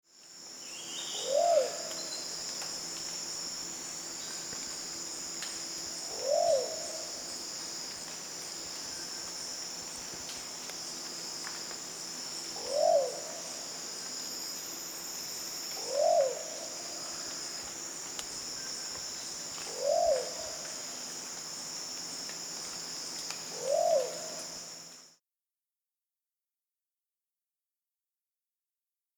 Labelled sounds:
Plumbeous Pigeon (Patagioenas plumbea)
- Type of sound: call
- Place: Régina, Montagne tortue, French Guiana
- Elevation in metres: 60
- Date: 2010-09-14